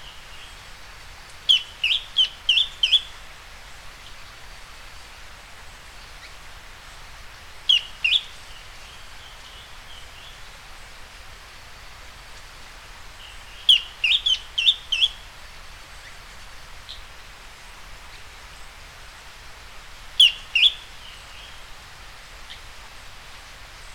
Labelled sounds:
Ferruginous Antbird (Drymophila ferruginea)
- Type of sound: song